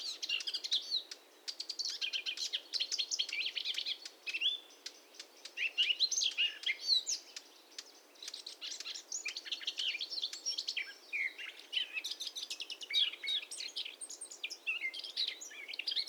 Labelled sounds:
Eurasian Blackcap (Sylvia atricapilla)
- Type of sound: song